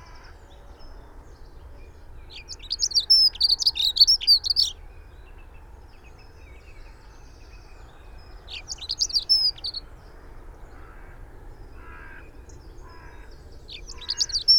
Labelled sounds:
Dunnock (Prunella modularis)
- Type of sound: song